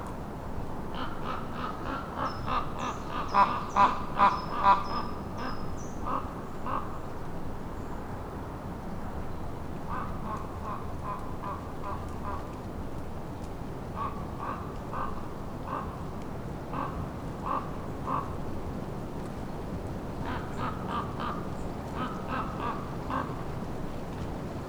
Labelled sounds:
Northern Raven (Corvus corax)